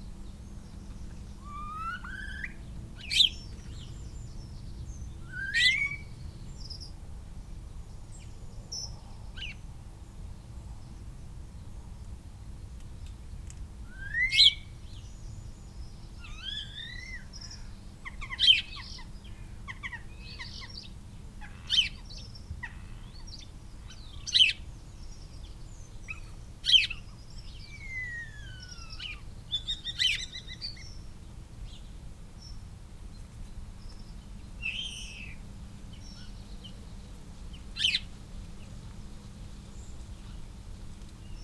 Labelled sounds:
Common Starling (Sturnus vulgaris)